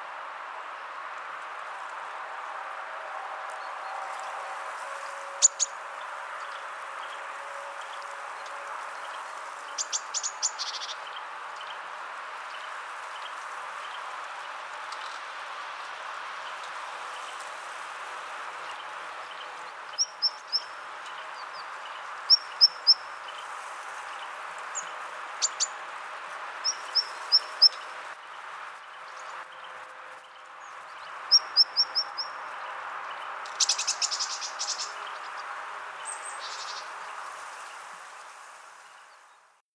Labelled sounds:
Great Tit (Parus major)
- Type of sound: call